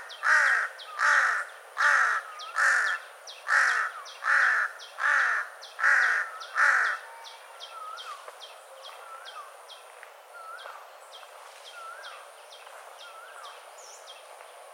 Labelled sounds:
Large-billed Crow (Corvus macrorhynchos)
- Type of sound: call